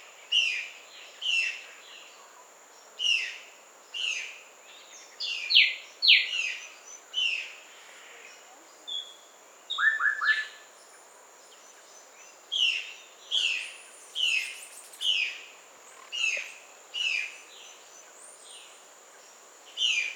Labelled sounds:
Solitary Cacique (Cacicus solitarius)
- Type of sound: song